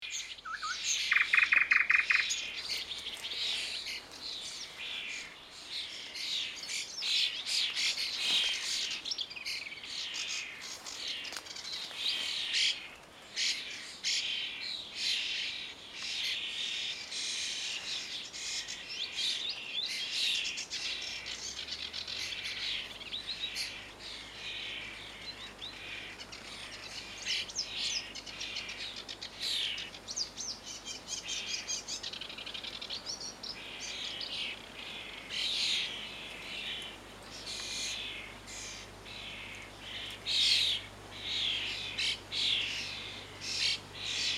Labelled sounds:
Common Starling (Sturnus vulgaris)
- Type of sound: call
- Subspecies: vulgaris
- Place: Toky, Pidvolochys'kyi district, Ternopil's'ka oblast, Ukraine
- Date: 2017-05-28 12:21